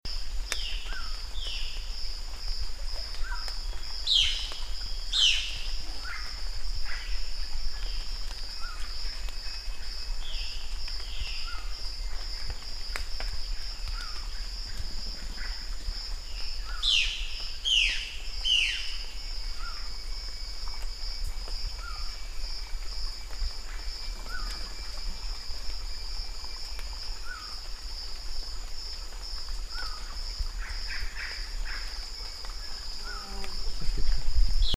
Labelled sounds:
Violaceous Jay (Cyanocorax violaceus)
- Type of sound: call
- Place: Amazonia Lodge, Alto Madre de Dios, Peru
- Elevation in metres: 480
- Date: 2011-11-06 08:30
- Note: Bird recorded in the towner trail at Amazonia Lodge. Subcanopy